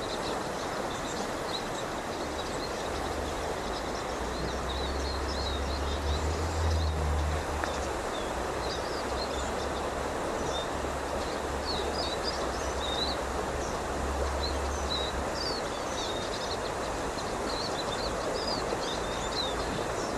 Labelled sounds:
Eurasian Siskin (Spinus spinus)